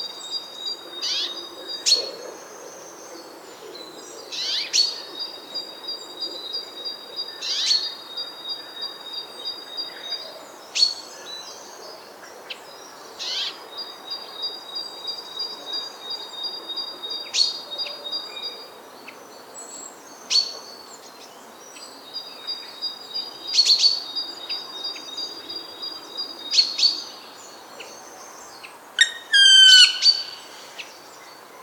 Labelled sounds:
Black Woodpecker (Dryocopus martius)
- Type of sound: call